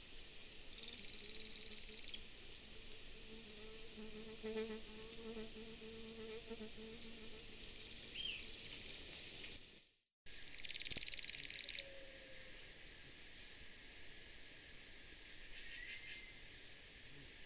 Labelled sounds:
Spotted Piculet (Picumnus pygmaeus)
- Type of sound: song